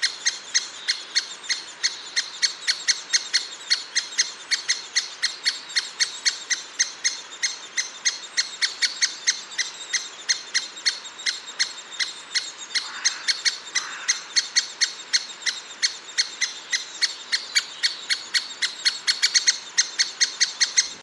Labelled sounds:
Lesser Spotted Woodpecker (Dryobates minor)
- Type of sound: alarm call